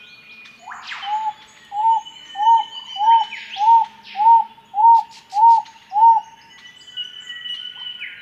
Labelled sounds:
Wonga Pigeon (Leucosarcia melanoleuca)
- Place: Wollemi, Lithgow City Council, New South Wales, Australia
- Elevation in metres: 700
- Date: 2020-11-16 06:30